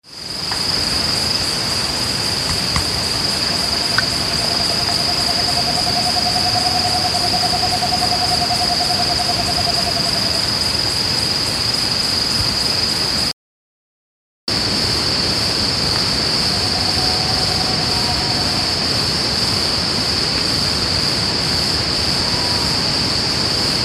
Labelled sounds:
Yungas Screech Owl (Megascops hoyi)
- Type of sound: call, song
- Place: Jujuy: PN Calilegua, Argentina
- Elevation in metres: 1500
- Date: 2000-02-02 20:45
- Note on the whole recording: Tape ref. (B 382, 386-399, 427-432, 439-448)